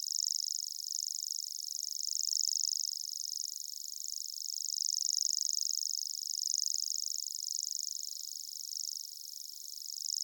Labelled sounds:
Common Grasshopper Warbler (Locustella naevia)
- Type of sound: song